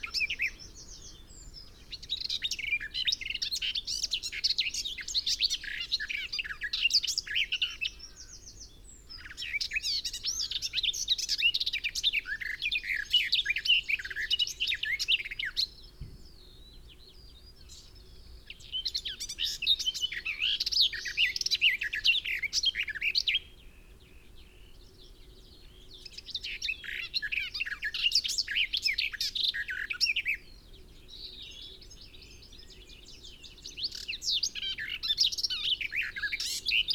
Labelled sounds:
Garden Warbler (Sylvia borin)
- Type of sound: song